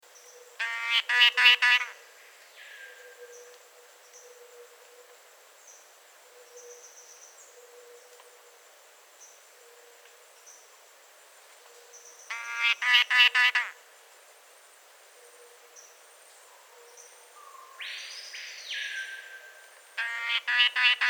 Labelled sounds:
Saffron-crested Tyrant-Manakin (Neopelma chrysocephalum)
- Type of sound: song
- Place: Allpahuayo-Mishana Reserve, Loreto, Peru
- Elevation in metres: 150
- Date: 2009-12-29 11:00